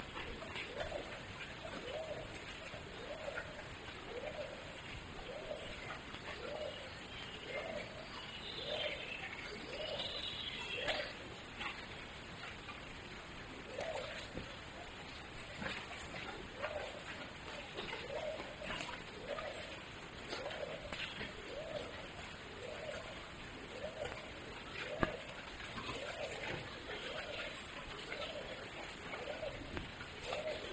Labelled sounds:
Barred Cuckoo-Dove (Macropygia unchall)
- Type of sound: call
- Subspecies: unchall
- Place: Mount Kerinci, West Sumatra, Sumatra, Indonesia
- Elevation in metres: 2100
- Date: 2015-02-22 09:00